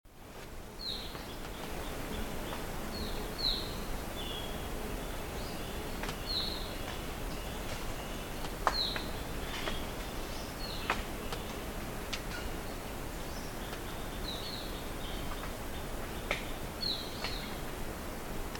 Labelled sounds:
Golden-faced Tyrannulet (Zimmerius chrysops)